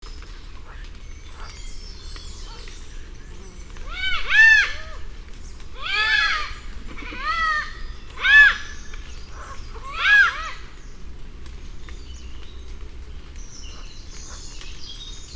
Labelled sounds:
Malabar Pied Hornbill (Anthracoceros coronatus)
- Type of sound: call
- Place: Tambdi Surla, Bhagwan Mahaveer Wildlife Sanctuary, Goa, India
- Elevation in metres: 190
- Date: 2013-11-26 07:30